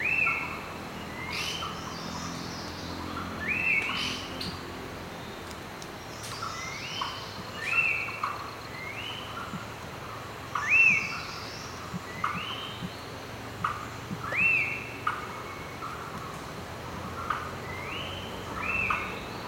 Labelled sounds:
Streaked Wren-Babbler (Gypsophila brevicaudata)
- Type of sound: song
- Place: Gung Ré, Di Linh District, Lam Dong, Vietnam
- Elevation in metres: 1200
- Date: 2024-03-16 09:00